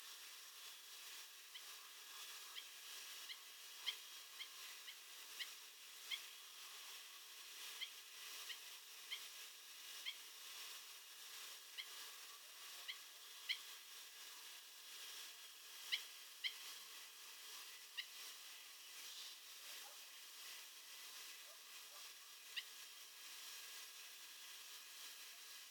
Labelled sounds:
Black-winged Stilt (Himantopus himantopus)
- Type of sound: nocturnal flight call
- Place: Plaça Vila VNG - Catalunya, Spain
- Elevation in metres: 20
- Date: 2022-05-09 03:10